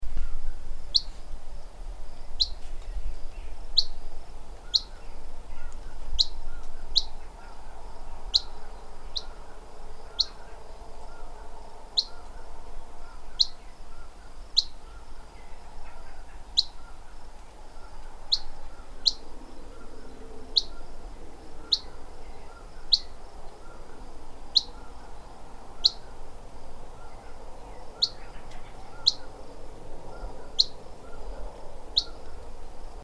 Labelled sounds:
American Dusky Flycatcher (Empidonax oberholseri)
- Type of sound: call
- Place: Morefield CG, Mesa Verde Nat Park, Montezuma County, Colorado, United States
- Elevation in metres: 2300
- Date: 2014-06-02 20:05
- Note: Typical 'whit' alarm calls, from bird within dense stand of gambel oak only about 6-8m from me